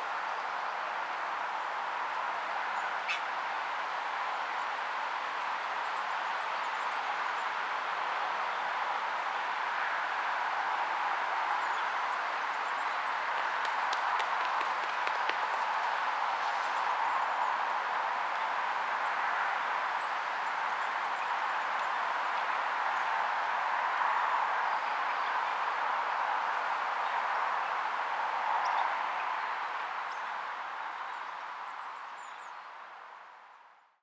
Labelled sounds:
Greylag Goose (Anser anser)
- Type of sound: call